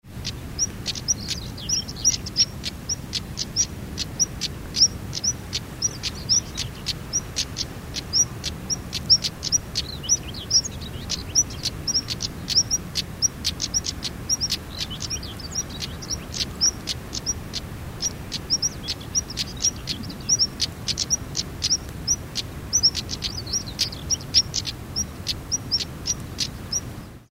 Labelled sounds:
European Stonechat (Saxicola rubicola)
- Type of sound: alarm call
- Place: Prinsenduin k36, Meijendel, Wassenaar, ZH, Netherlands
- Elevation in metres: 11
- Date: 2011-05-09 07:35
- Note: A pair calling